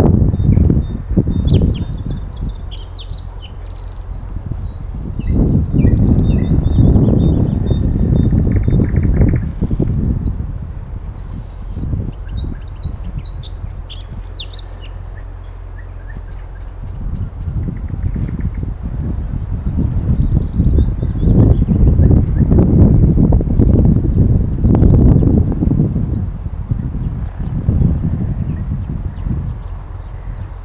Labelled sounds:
Bluethroat (Luscinia svecica)
- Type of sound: song